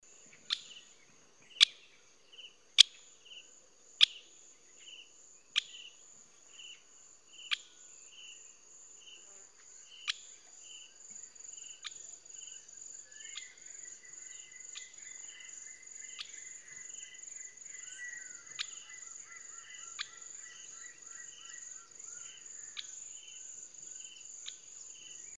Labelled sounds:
African Goshawk (Accipiter tachiro)
- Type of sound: flight call
- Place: Kasisi Mission, Lusaka Province, Zambia
- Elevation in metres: 1100
- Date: 2021-12-27